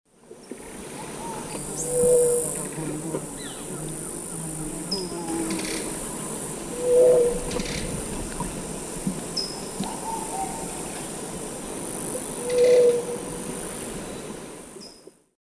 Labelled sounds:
Grey-fronted Dove (Leptotila rufaxilla)
- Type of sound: song
- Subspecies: dubusi
- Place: Orellana: 'Yuturi Lodge', s-bank Río Napo, Ecuador
- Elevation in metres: 220